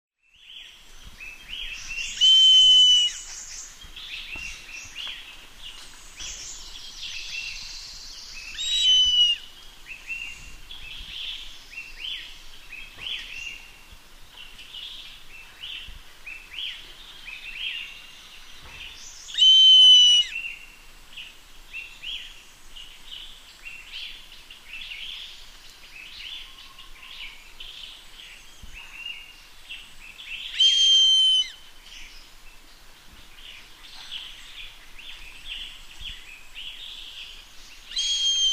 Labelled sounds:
Madagascar Harrier-Hawk (Polyboroides radiatus)
- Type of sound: call
- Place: Andasibe-Mantadia National Park, Toamasina, Madagascar
- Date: 2012-10-26 10:00